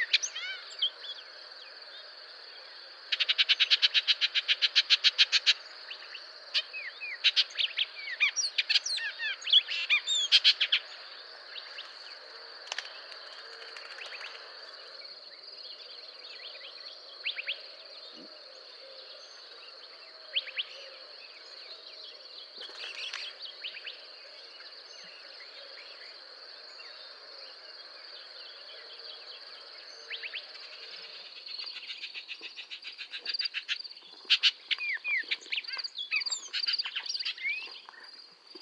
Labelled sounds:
Bullock's Oriole (Icterus bullockii)